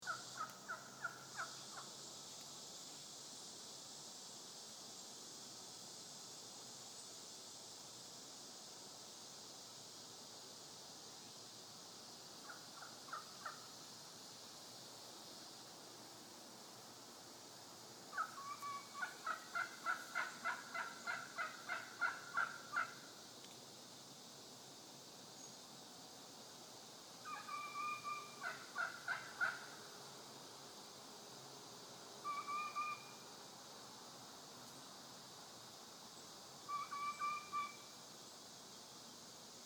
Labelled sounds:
Wild Turkey (Meleagris gallopavo)
- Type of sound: call
- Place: Southampton (near East Quogue), Suffolk, New York, United States
- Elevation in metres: 3
- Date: 2013-08-07 10:00